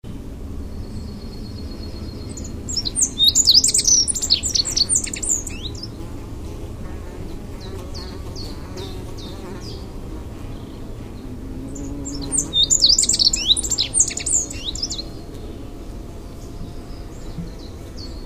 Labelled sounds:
Rock Bunting (Emberiza cia)
- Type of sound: song
- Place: Morano Calabro, Cosenza, Calabria, Italy
- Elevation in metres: 1500
- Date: 2015-06-25 13:15